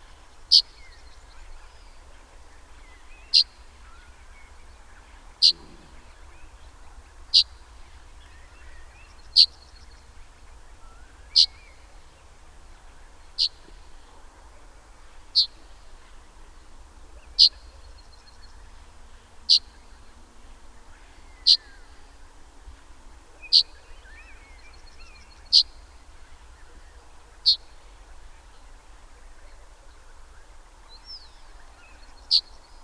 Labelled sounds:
Yellowhammer (Emberiza citrinella)
- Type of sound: call